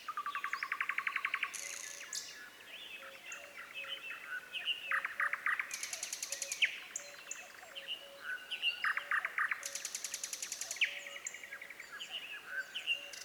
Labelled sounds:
Thrush Nightingale (Luscinia luscinia)
- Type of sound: song